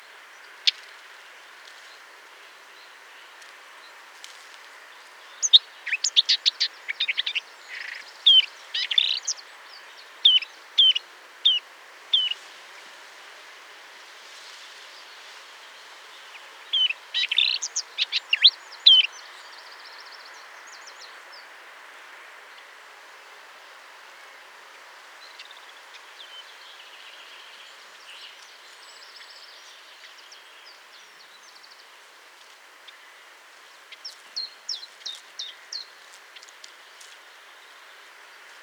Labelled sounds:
Marsh Warbler (Acrocephalus palustris)
- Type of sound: "tek" call, alarm call, call, song
- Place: Lamoura, Jura, Bourgogne Franche-Comté, France
- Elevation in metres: 1200
- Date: 2018-06-28 08:00